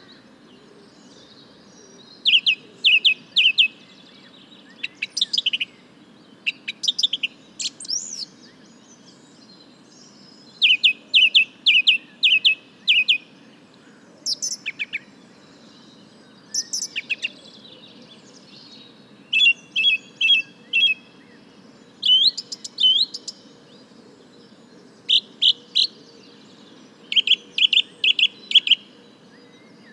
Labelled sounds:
Song Thrush (Turdus philomelos)
- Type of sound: song